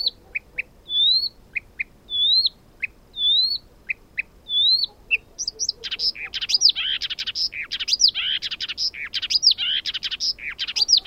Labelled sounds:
Blyth's Reed Warbler (Acrocephalus dumetorum)
- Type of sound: song